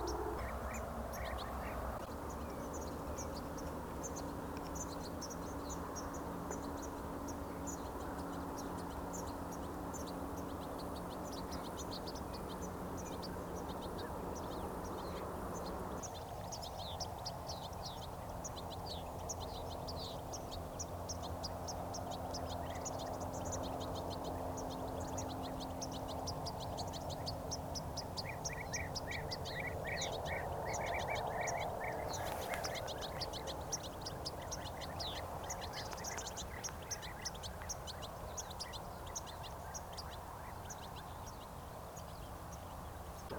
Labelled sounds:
European Goldfinch (Carduelis carduelis)
- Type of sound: begging call